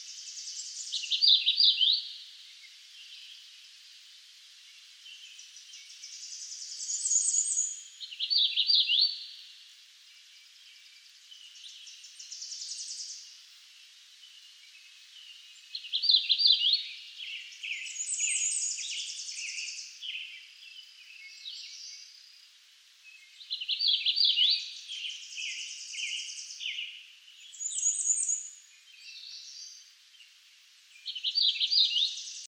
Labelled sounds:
Magnolia Warbler (Setophaga magnolia)
- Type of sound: song